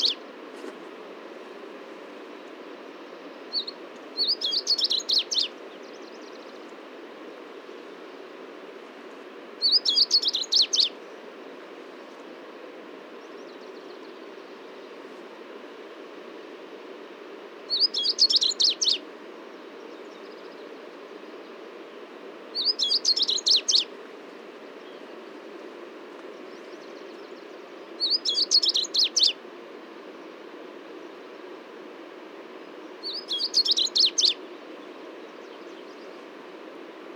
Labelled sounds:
Long-tailed Rosefinch (Carpodacus sibiricus)
- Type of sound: song